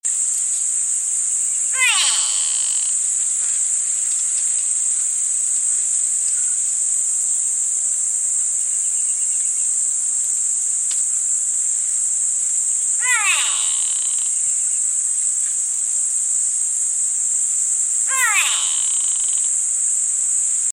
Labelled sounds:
Grey Go-away-bird (Crinifer concolor)
- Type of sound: call
- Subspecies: pallidiceps
- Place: Erongo, Namibia
- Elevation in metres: 1200
- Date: 2009-11-14 10:52